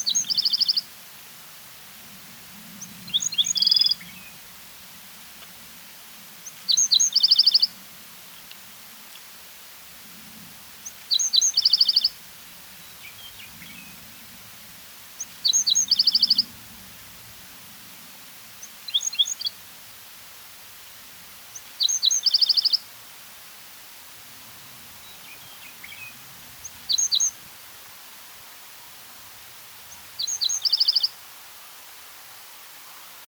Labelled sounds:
Black-throated Sparrow (Amphispiza bilineata)
- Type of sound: song